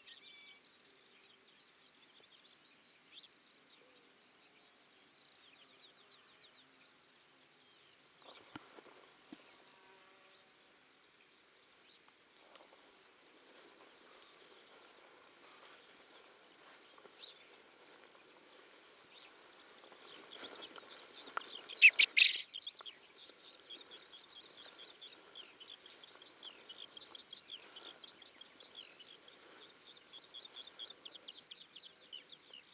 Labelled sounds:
Japanese Quail (Coturnix japonica)
- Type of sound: song